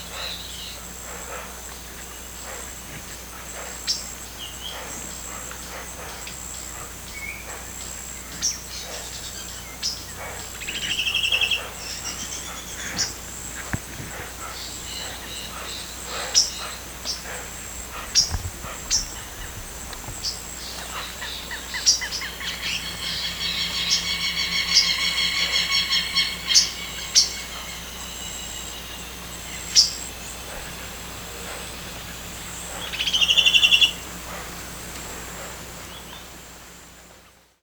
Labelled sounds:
Cinereous Becard (Pachyramphus rufus)
- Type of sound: song